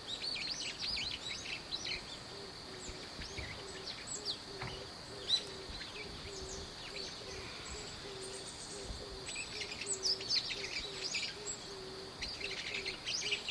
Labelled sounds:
Brown-eared Bulbul (Hypsipetes amaurotis)
- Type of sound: call